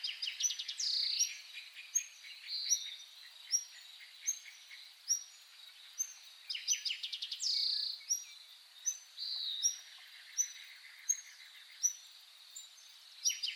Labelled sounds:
Spotted Towhee (Pipilo maculatus)
- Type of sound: song